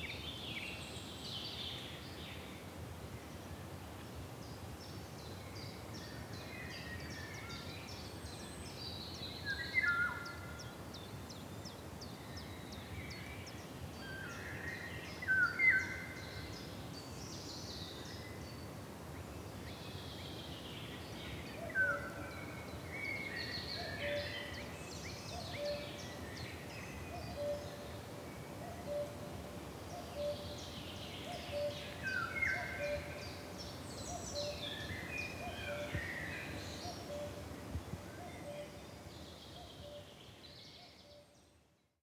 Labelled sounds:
Eurasian Golden Oriole (Oriolus oriolus)
- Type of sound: song